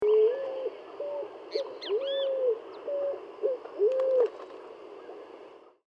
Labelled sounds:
Picazuro Pigeon (Patagioenas picazuro)
- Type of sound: song
- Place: Lake south of Santa Laura pass, Salta, Argentina
- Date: 2013-10-15 17:00